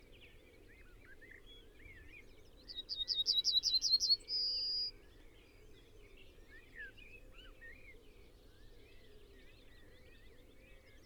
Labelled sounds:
Yellowhammer (Emberiza citrinella)
- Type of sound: song
- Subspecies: citrinella
- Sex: male
- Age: adult
- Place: Ryedale District (near Helperthorpe), North Yorkshire, England, United Kingdom
- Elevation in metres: 80
- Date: 2020-05-09 06:02